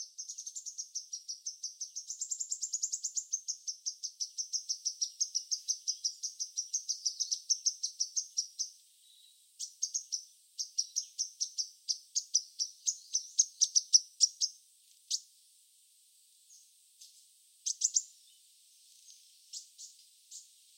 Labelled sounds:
Mrs. Gould's Sunbird (Aethopyga gouldiae)
- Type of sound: alarm call, call
- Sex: male
- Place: Doi Ang Khang, North Western Thailand, Thailand
- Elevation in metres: 1400
- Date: 2015-02-17 08:00